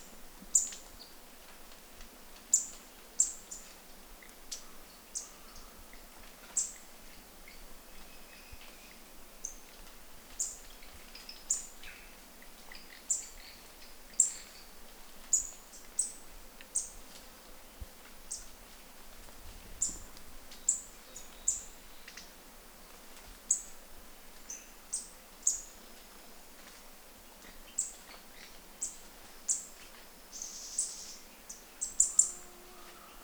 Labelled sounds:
White-browed Foliage-gleaner (Anabacerthia amaurotis)
- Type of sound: call